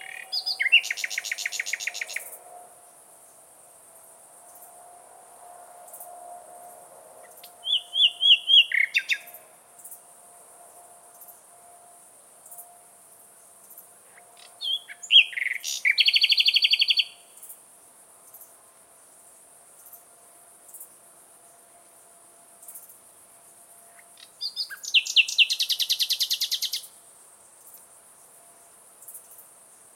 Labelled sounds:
Common Nightingale (Luscinia megarhynchos)
- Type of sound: song